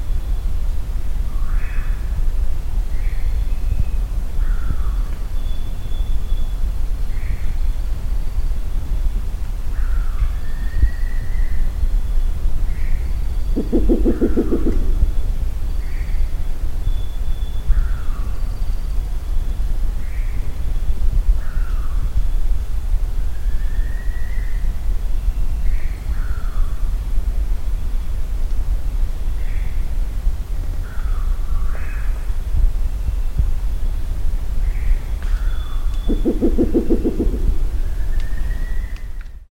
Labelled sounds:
Spectacled Owl (Pulsatrix perspicillata)
- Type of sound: song